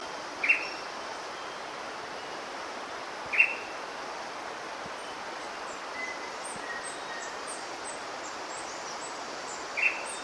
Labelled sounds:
Black-faced Antthrush (Formicarius analis)
- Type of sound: call
- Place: Estación Biológica UCA., Nicaragua
- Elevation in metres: 1200
- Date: 2016-10-06 08:30